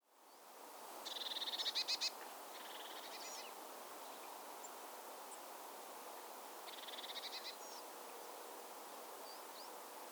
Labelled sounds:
Great Tit (Parus major)
- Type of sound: call, imitation
- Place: Nüziders, Bludenz, Vorarlberg, Austria
- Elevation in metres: 950
- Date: 2022-01-15 15:00
- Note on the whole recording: garden, Blue Tits and Great Tits in a shrub, first just typical calls of Blue Tits (e.g. first call in recording), a Great Tit close to the shrub was calling too, very similar to the chatter call of a Blue Tit, then the Great Tit joins the Tits in the shrub, preening, but still calling sometimes